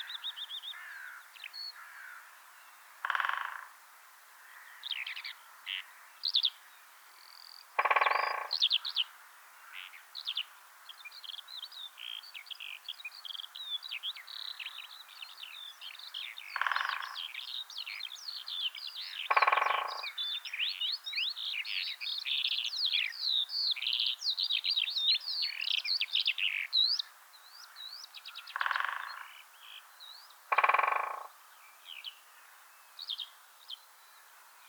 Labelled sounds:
Eurasian Skylark (Alauda arvensis)